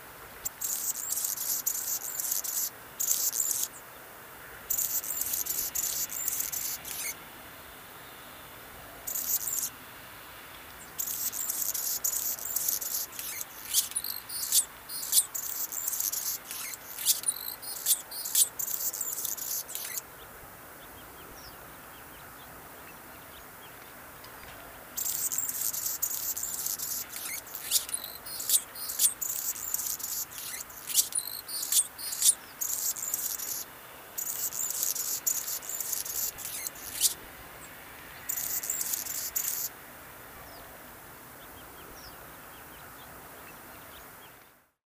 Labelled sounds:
Anna's Hummingbird (Calypte anna)
- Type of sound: song